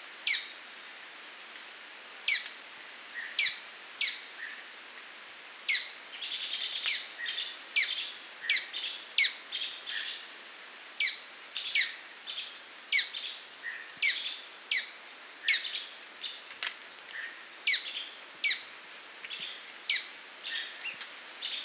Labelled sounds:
White-flanked Antwren (Myrmotherula axillaris)
- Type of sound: call